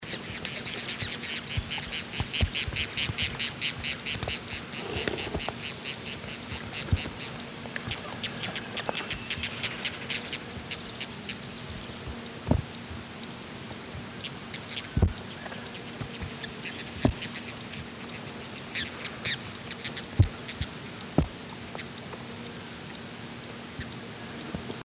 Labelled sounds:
Chestnut-collared Swift (Streptoprocne rutila)
- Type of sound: call
- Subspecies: brunnitorques
- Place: Azuay: Cebadillas 8 km SSE Pucará, Ecuador
- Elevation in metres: 2000
- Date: 1998-11-21 9:20